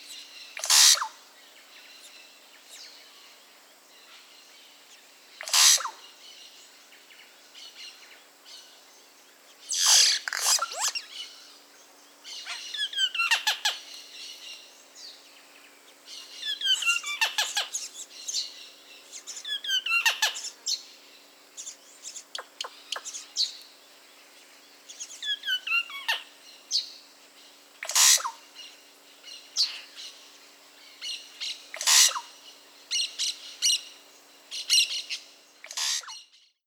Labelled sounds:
Yellow-rumped Cacique (Cacicus cela)
- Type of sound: call